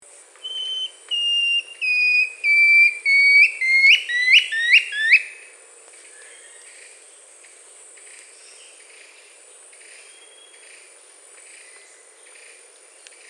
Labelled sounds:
Long-tailed Woodcreeper (Deconychura longicauda)
- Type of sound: song
- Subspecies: pallida
- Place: Cristalino Jungle Lodge, MT, Brazil
- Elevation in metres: 250
- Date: 2009-10-07 11:35